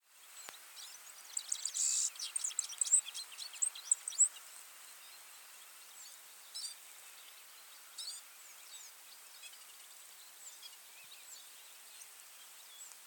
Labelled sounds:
Citril Finch (Carduelis citrinella)
- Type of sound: call, flight call, song
- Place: Verrayes, Valle d'Aosta, Valle d'Aosta, Italy
- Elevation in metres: 1500
- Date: 2021-02-27 09:21